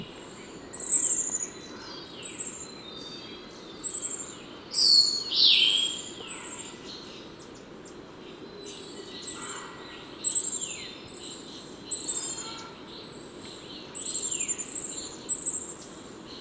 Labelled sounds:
Black-throated Bushtit (Aegithalos concinnus)
- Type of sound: call
- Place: Guanwu, Taiwan
- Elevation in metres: 2100
- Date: 2020-06-11 05:00